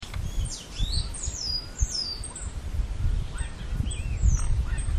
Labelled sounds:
Sayaca Tanager (Thraupis sayaca)
- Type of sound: song
- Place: Banhado do Maçarico, Rio Grande, Rio Grande do Sul, Brazil
- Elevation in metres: 11
- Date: 2011-10-23 15:00